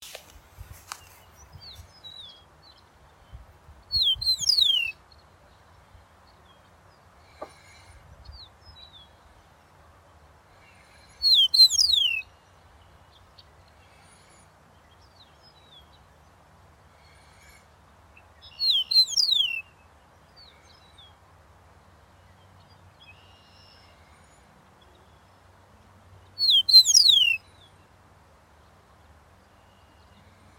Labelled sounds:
Eastern Meadowlark (Sturnella magna)
- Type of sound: song
- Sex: male
- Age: adult
- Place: Voice of America MetroPark (near Middletown), Butler County, Ohio, United States
- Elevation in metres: 280
- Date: 2021-04-20 14:13
- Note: Bird was perched quite close to the access road, perhaps 40-50 yards away while another sang more distantly in the background. Recording re-edited using Audacity software. Previous recording of same bird not edited properly. Original recording in field as M4A file using Voice Memo app on iPhone 11. This was my first EVER audio recording! (excluding a YouTube video I made years ago of a Bell's Vireo (Vireo bellii) singing)